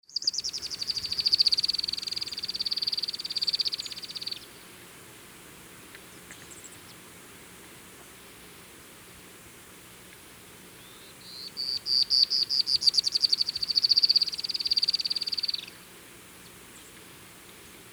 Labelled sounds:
Many-striped Canastero (Asthenes flammulata)
- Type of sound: song
- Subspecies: flammulata
- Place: Loja: páramo of Cordillera Las Lagunillas, Ecuador
- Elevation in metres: 3375
- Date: 1992-11-07 14:16